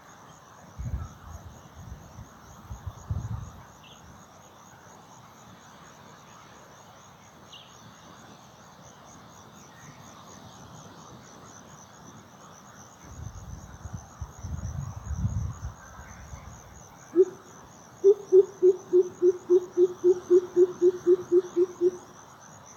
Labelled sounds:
Pheasant Coucal (Centropus phasianinus)
- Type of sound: song